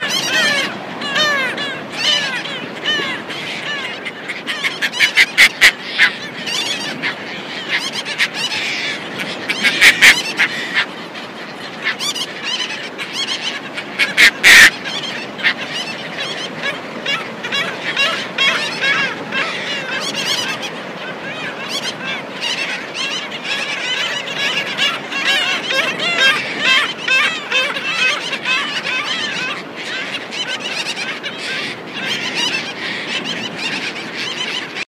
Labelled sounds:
Black Skimmer (Rynchops niger)
- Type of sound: alarm call, call
- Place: Chandeleur Islands, Breton Sound NWR, St. Bernard Parish, United States
- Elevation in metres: 0
- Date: 2015-07-10 09:00